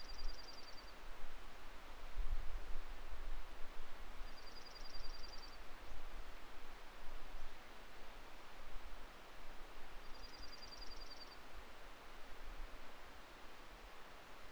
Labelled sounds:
Dark-eyed Junco (Junco hyemalis)
- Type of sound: song